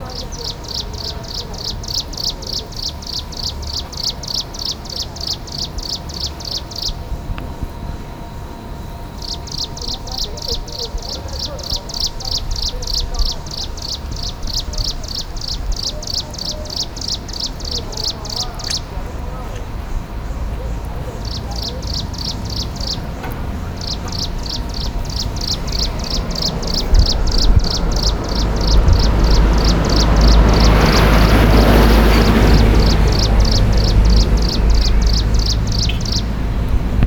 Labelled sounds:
Striped Prinia (Prinia striata)
- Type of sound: song
- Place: 隙頂, Chiayi County, Taiwan
- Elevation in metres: 1200
- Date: 2023-08-12 10:25